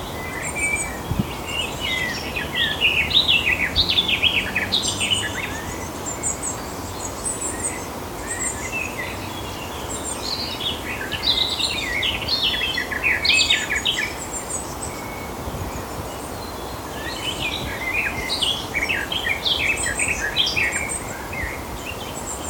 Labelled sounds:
Garden Warbler (Sylvia borin)
- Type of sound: song